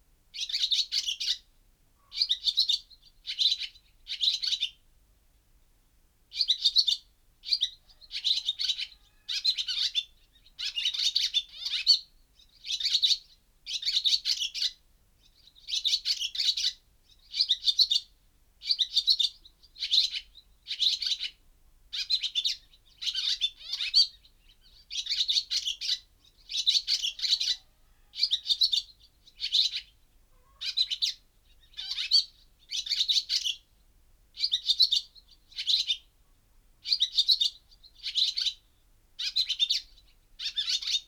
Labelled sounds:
Barn Swallow (Hirundo rustica)
- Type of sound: song